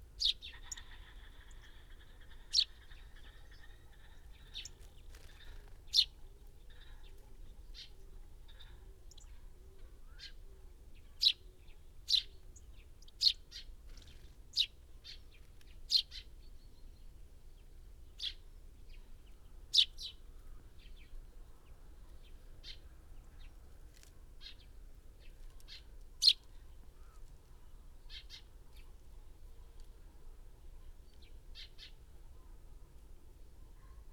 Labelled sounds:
Eurasian Tree Sparrow (Passer montanus)
- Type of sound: call